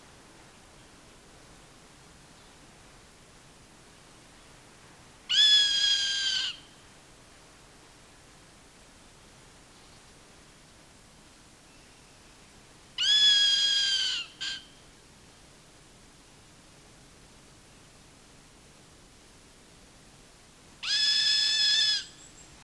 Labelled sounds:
White-throated Hawk (Buteo albigula)
- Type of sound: call